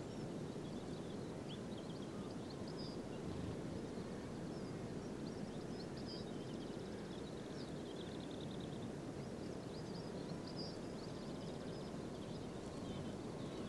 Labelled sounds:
Dunnock (Prunella modularis)
- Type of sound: song